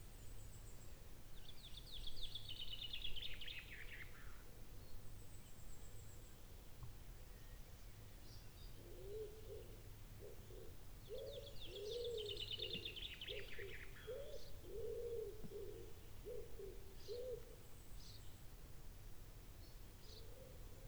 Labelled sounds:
Common Wood Pigeon (Columba palumbus)
- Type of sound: song